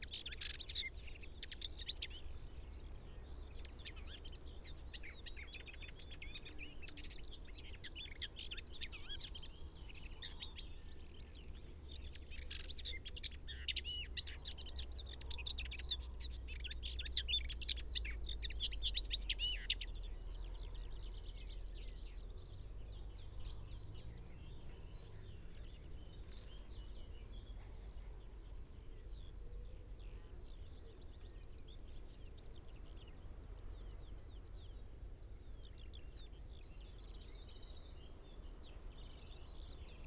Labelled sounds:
Lesser Whitethroat (Curruca curruca)
- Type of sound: song